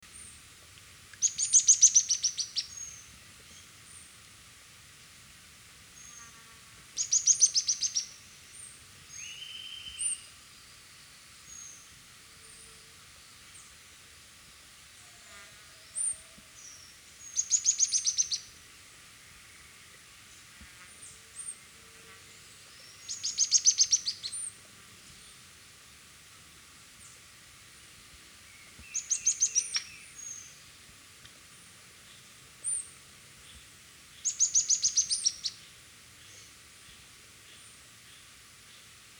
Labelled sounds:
Streaked Xenops (Xenops rutilans)
- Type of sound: song
- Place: Lençois, Bahia. Road to Remanso, Brazil
- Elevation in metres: 480
- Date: 2019-09-08 11:27